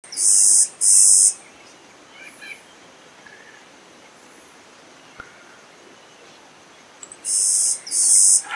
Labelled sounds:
Yellow-browed Sparrow (Ammodramus aurifrons)
- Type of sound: song
- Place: Fundação Bradesco, Formoso do Araguaia, Tocantins, Brazil
- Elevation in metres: 200
- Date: 2018-10-26 17:05